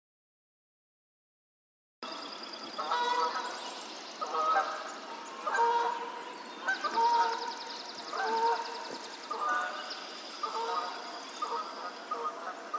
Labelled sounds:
Yellow-bellied Sapsucker (Sphyrapicus varius)
- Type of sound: drumming
- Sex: male
- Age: adult
- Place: Harmony (near Niobe), Chautauqua County, New York, United States
- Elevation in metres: 440
- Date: 2023-04-15 07:00
- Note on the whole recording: High Pass Filter Used at 250 hZ, Normalized to -3dB. Background Species: Red-winged Blackbird, American Robin, Swamp Sparrow, Northern Cardinal, Black-capped Chickadee